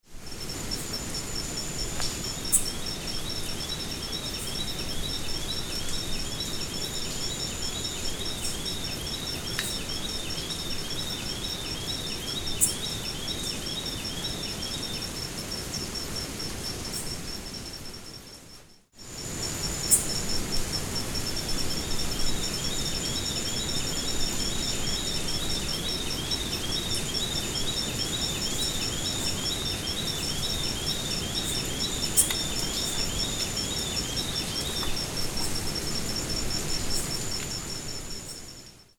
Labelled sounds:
Green-backed Gerygone (Gerygone chloronota)
- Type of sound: song
- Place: Baia River, Western Province, Papua New Guinea
- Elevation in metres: 500
- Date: 2008-02-14 9:00